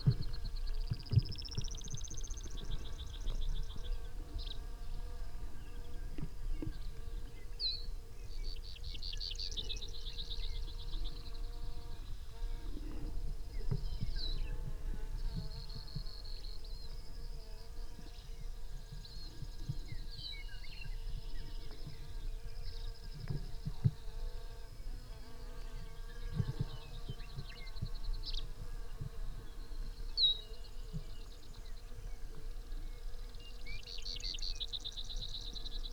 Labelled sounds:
Brewer's Sparrow (Spizella breweri)
- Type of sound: song